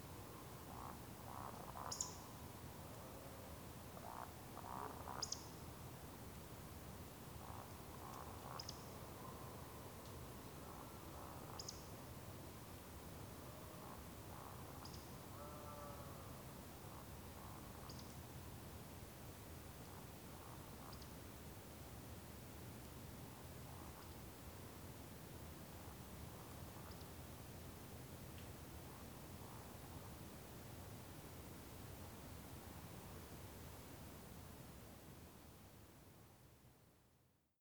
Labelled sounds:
Eurasian Woodcock (Scolopax rusticola)
- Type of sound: song